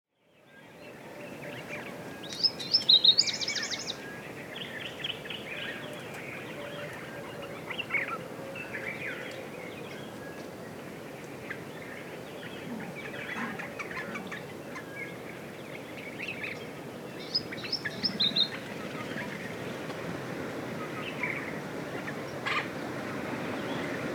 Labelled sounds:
White-bellied Sunbird (Cinnyris talatala)
- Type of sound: song
- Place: Makhado Local Municipality (near Louis Trichardt), Vhembe District Municipality, Limpopo, South Africa
- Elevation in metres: 1100
- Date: 2023-09-02 09:00